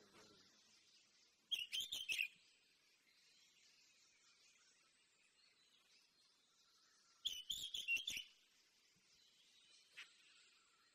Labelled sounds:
Dusky Fulvetta (Schoeniparus brunneus)
- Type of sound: call, song
- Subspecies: olivaceus
- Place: Hanzhong Shi, Shaanxi Sheng, China
- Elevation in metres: 1460
- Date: 2013-06-30 06:00